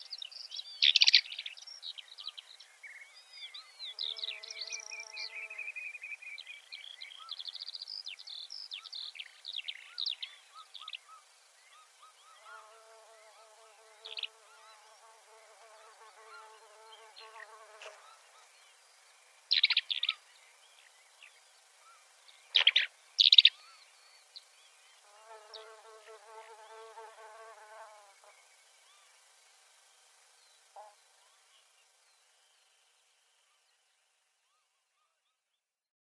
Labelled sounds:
Eurasian Skylark (Alauda arvensis)